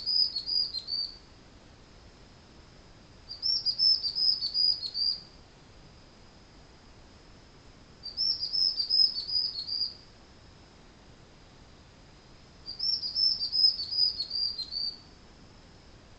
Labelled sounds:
White-bibbed Antbird (Myrmoderus loricatus)
- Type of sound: song